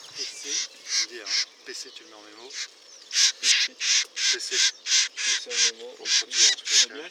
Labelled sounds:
Eurasian Reed Warbler (Acrocephalus scirpaceus)
- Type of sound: agonistic call, alarm call, bird in hand
- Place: Gif-sur-Yvette, Essonne, Île-de-France, France
- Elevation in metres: 70
- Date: 2020-05-27 05:30
- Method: field recording, in the hand